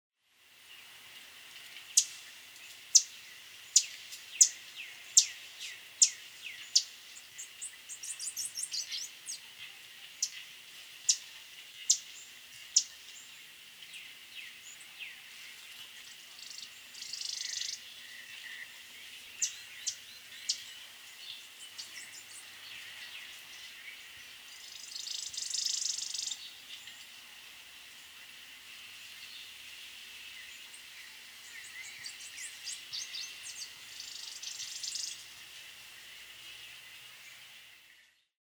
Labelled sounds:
Worm-eating Warbler (Helmitheros vermivorum)
- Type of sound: call, song
- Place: Lori Wilson Park, Cocoa Beach, Brevard County, Florida, United States
- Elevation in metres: 0
- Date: 2014-04-23 11:30